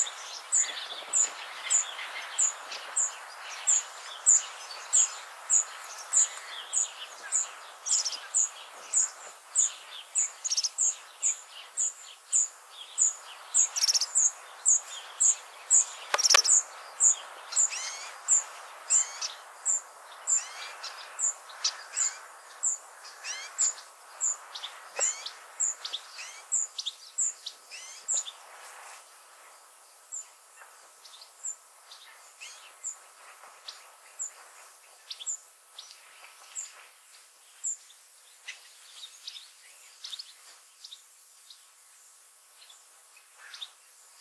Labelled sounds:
European Serin (Serinus serinus)